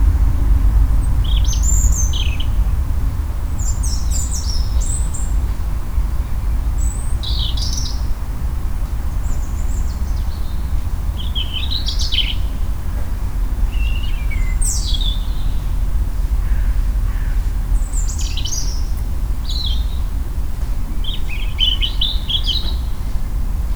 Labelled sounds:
European Robin (Erithacus rubecula)
- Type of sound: song
- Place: Dziki Park Angielski na Gocławiu (near Warszawa), Warszawa, Mazowieckie, Poland
- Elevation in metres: 80
- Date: 2024-03-13 05:30